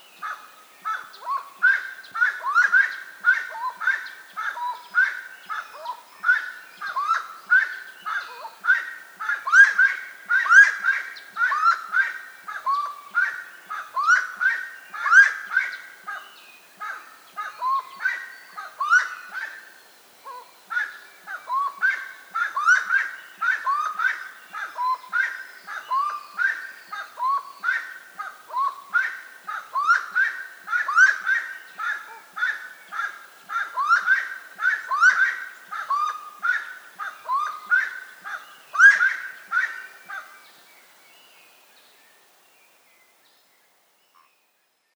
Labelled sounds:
Slaty-breasted Wood Rail (Aramides saracura)